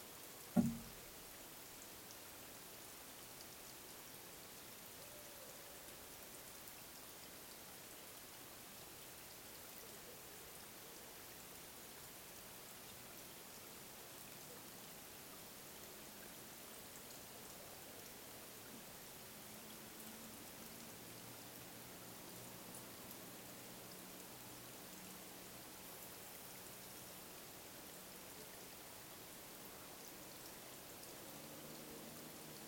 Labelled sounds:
Barred Owl (Strix varia)
- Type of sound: call
- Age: adult
- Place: Hazelton, Kitimat-Stikine, British Columbia, Canada
- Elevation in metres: 300
- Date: 2023-05-03 21:00
- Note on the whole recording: Recording was done by an Audiomoth at medium gain to make 55 sec files followed by 5 sec rest. The device was set up about 100 m from the lake shore. Merlin Sound ID analysis indicates it was a Barred Owl call in the recording. Habitat: Western Cedar-Western Hemlock forest with mixed deciduous trees (mainly Birch at the lakeshore). Mild weather just before mosquito season